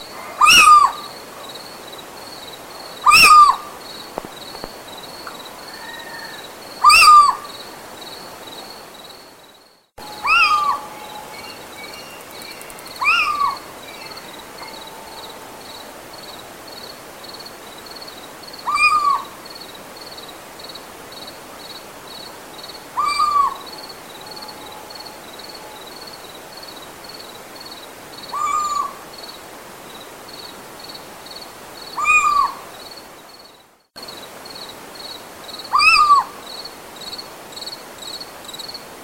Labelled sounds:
Little Owl (Athene noctua)
- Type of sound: call